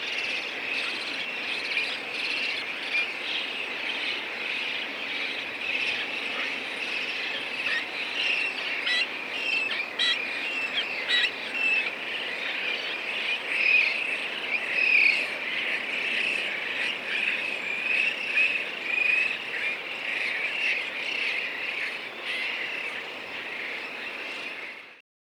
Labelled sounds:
Cassin's Auklet (Ptychoramphus aleuticus)
- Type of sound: song